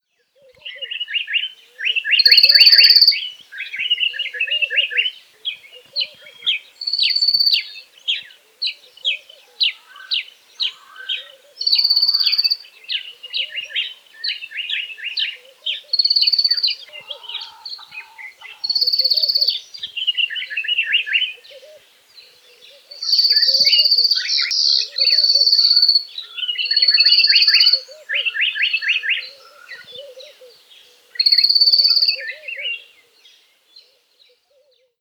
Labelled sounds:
Black Cuckooshrike (Campephaga flava)
- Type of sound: call
- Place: Ventersdorp, Southern DC, North West, South Africa
- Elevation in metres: 1500
- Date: 2019-03-14 06:00
- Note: This bird is quite out of range. Calling from thornveld